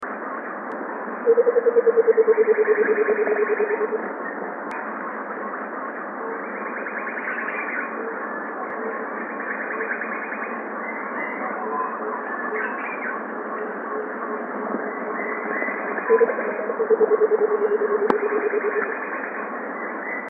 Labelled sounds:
White-browed Coucal (Centropus superciliosus)
- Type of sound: song
- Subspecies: loandae
- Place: Gwassi Hills, Kenya
- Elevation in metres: 1850
- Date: 2014-11-04 09:30
- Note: Calling from second growth in remnant forest edge